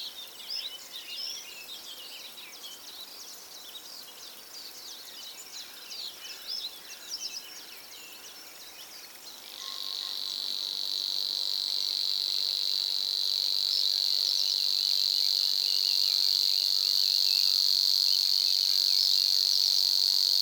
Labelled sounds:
Savi's Warbler (Locustella luscinioides)